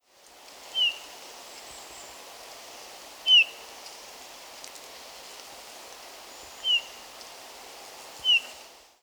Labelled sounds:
Eurasian Bullfinch (Pyrrhula pyrrhula)
- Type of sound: call
- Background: Goldcrest (Regulus regulus)
- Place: Puilaurens, Aude, Occitanie, France
- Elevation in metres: 850
- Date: 2020-10-31 13:10
- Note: Same bird as XC601291. High-pass filtered (1250Hz, 6dB)